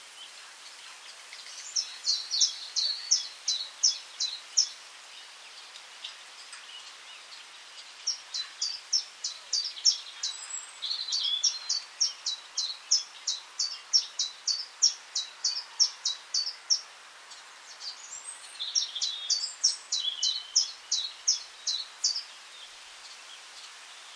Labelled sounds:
Common Chiffchaff (Phylloscopus collybita)
- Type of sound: song
- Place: Aylesbury Vale District (near Charndon), Buckinghamshire, England, United Kingdom
- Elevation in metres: 90
- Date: 2014-05-25 14:00